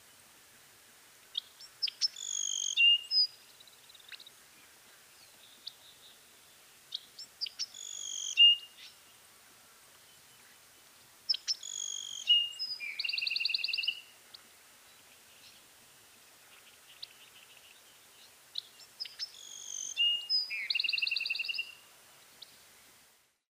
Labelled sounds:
Bewick's Wren (Thryomanes bewickii)
- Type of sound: song